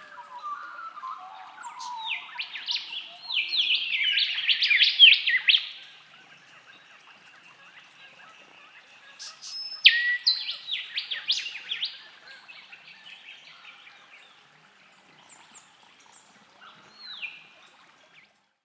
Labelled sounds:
Rufous Whistler (Pachycephala rufiventris)
- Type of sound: song